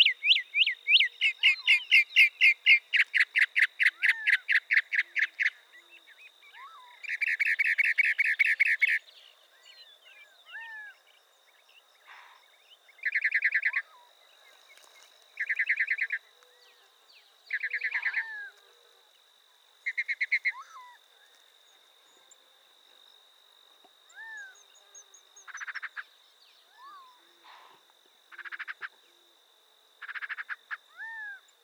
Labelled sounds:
Northern Mockingbird (Mimus polyglottos)
- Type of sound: song